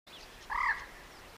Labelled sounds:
Common Moorhen (Gallinula chloropus)
- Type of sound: call
- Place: brazo del este, sevilla, andalucía, Spain
- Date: 2015-10-14
- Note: El ecosistema consiste en un conjunto de tablas de cultivo de arroz junto con su complejo sistema de canales de irrigación. Éstos están provistos de un buen manto de vegetación riparia pero la desecación cada vez más frecuente del lugar así como el sobrepastoreo están haciendo que el eneal sea sustituído por tarajal. Además quedan algunas zonas áridas y algunos restos de mantos de almajo